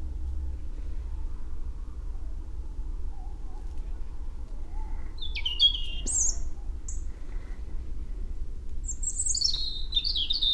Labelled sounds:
European Robin (Erithacus rubecula)
- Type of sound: song